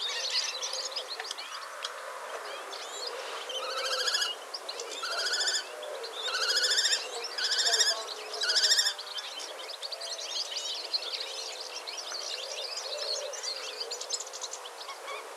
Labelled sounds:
Common Kestrel (Falco tinnunculus)
- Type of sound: call